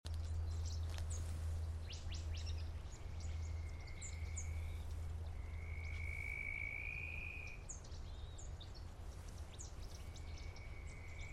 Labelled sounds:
Stripe-headed Antpitta (Grallaria andicolus)
- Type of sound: song
- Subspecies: andicolus
- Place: Huascaran NP, E side Abra Portachuelo, Ancash dept., Peru
- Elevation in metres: 4200
- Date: 2016-08-10 08:00
- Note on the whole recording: Latter half of cut becomes rather dominated by noisy Xenodacnis, which are extremely common in this region